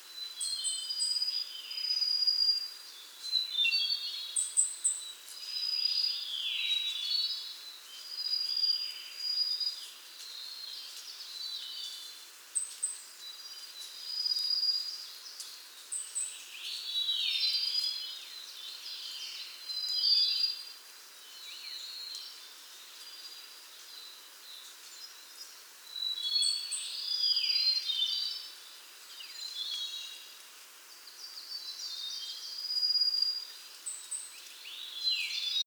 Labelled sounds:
Snowy-browed Flycatcher (Ficedula hyperythra)
- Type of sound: call
- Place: Nanheng, Taiwan
- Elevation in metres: 2100
- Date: 2020-06-17 07:30